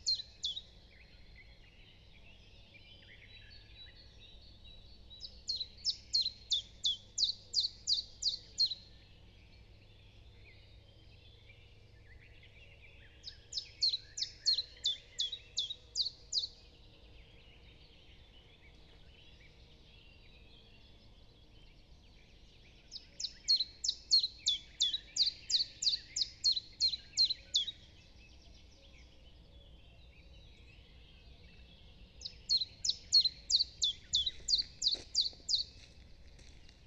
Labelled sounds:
Common Chiffchaff (Phylloscopus collybita)
- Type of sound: song